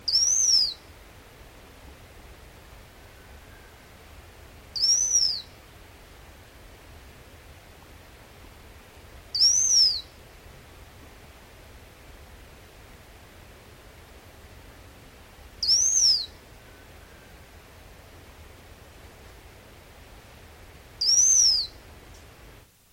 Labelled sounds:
Slaty-backed Chat-Tyrant (Ochthoeca cinnamomeiventris)
- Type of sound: song
- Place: Garagoa, RP El Secreto, Boyaca, Colombia
- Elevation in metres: 2000
- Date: 2003-04-17 8:55